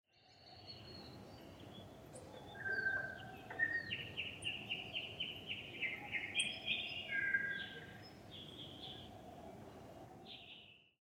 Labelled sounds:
Tristram's Bunting (Emberiza tristrami)
- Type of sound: call
- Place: Tianlin Community, Shanghai, China
- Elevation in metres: 10
- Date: 2022-04-20 09:00